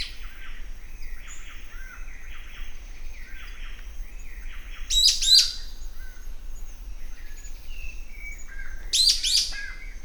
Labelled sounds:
Black-billed Scythebill (Campylorhamphus falcularius)